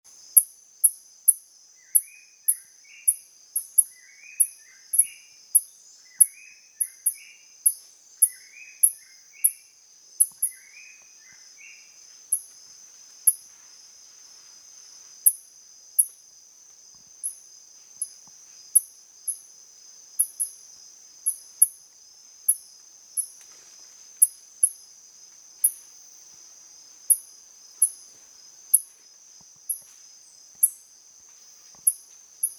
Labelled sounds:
Chestnut-capped Brushfinch (Arremon brunneinucha)
- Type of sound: call
- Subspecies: frontalis
- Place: Cerro Pirre (ridge), Panama
- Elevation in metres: 1100
- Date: 2016-12-14